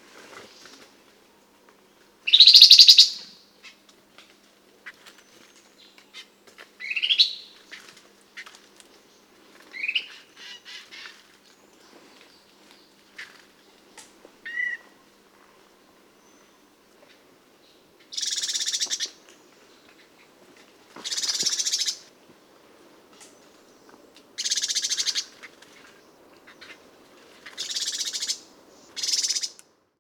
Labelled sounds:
David's Fulvetta (Alcippe davidi)
- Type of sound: call